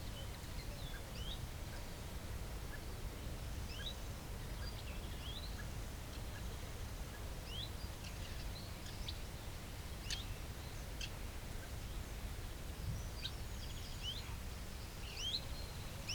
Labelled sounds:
Common Chiffchaff (Phylloscopus collybita)
- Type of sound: call